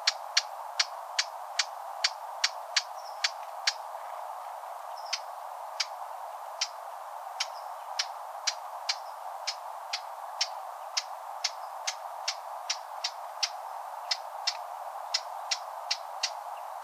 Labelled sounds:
Eurasian Blackcap (Sylvia atricapilla)